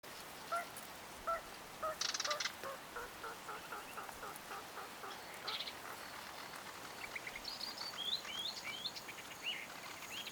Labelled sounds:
Paddyfield Warbler (Acrocephalus agricola)
- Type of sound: alarm call, call, song
- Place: Novoe Arlanovo, Yalchiksky District, Chuvashia Republic, Russian Federation
- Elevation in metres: 130
- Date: 2023-05-27 17:00